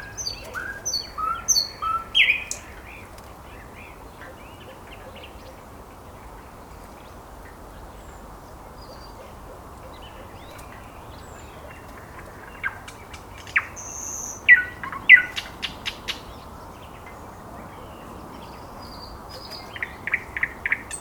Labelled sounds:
Thrush Nightingale (Luscinia luscinia)
- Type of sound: song